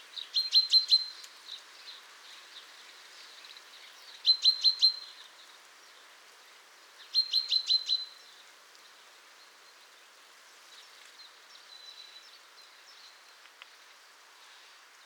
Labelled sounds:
Great Tit (Parus major)